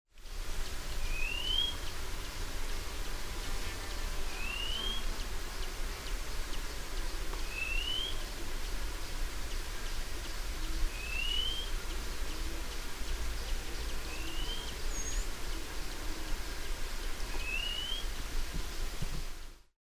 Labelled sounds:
Ruddy-capped Nightingale-Thrush (Catharus frantzii)
- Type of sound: call
- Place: Vega del Volcan, San Marcos, Guatemala
- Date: 2024-02-14 17:00